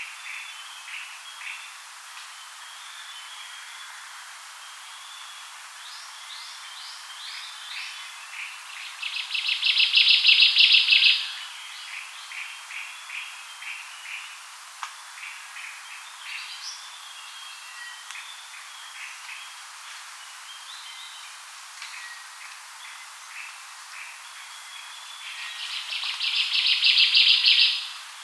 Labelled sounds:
Evergreen Forest Warbler (Bradypterus lopezi)
- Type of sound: song